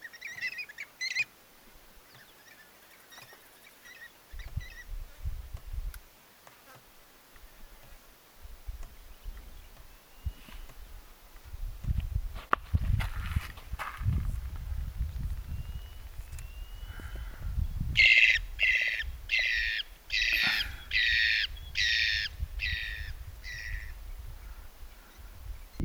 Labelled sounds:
Orange River Francolin (Scleroptila gutturalis)
- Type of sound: call